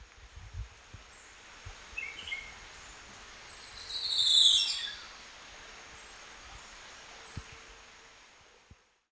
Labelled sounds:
Scarlet-rumped Cacique (Cacicus microrhynchus)
- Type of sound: call
- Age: adult
- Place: Esquipulas, Quepos. Puntarenas, Costa Rica
- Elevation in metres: 260
- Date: 2020-04-09 08:00
- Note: a paird building a nest, most times this call was made by one individual and that who was building the nest would leave